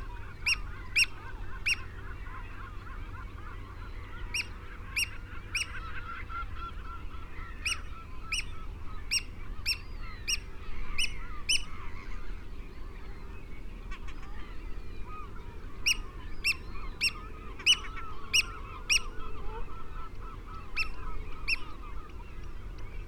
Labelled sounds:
Eurasian Oystercatcher (Haematopus ostralegus)